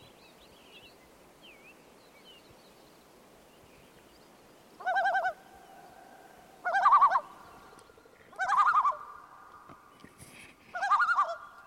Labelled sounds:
Common Loon (Gavia immer)
- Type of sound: duet